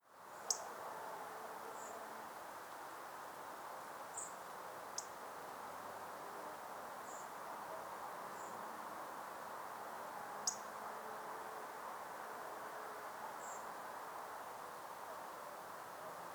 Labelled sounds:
European Robin (Erithacus rubecula)
- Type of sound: call
- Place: Roquefort-la-Bédoule, Bouches-du-Rhône, Provence-Alpes-Côte d'Azur, France
- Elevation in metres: 380
- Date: 2016-01-23 10:30